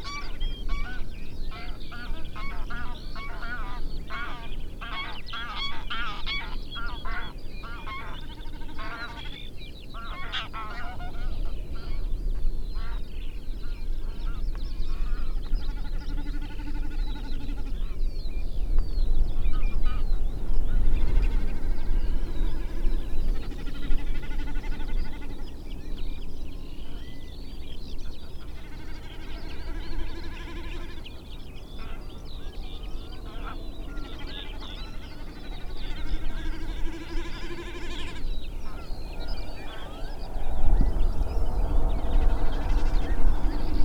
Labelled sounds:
Common Snipe (Gallinago gallinago)
- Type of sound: song